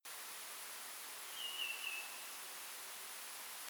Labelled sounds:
Common Greenshank (Tringa nebularia)
- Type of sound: flight call, night flight call
- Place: Tarnos, Landes, Nouvelle-Aquitaine, France
- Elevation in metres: 40
- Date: 2019-07-18 00:30
- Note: Filters use : high pass filter : 2000 kHz - 12 dB, amplify : 20dB